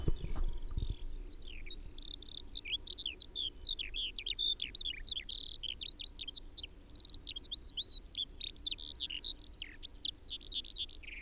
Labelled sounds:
Eurasian Skylark (Alauda arvensis)
- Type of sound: song
- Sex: male
- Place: Ryedale District (near Helperthorpe), North Yorkshire, England, United Kingdom
- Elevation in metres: 80
- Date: 2014-06-18 06:11